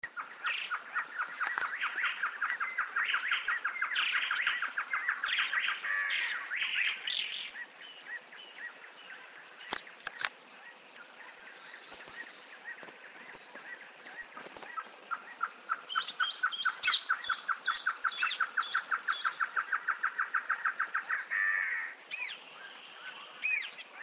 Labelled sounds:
Great Antshrike (Taraba major)
- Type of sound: song
- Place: Agropalma, Tailândia-PA, Brazil